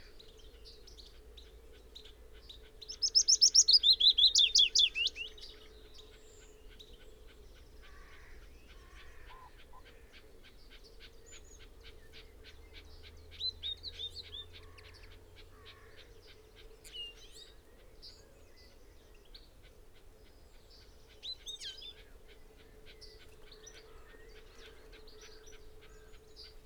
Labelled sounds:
Willow Warbler (Phylloscopus trochilus)
- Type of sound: song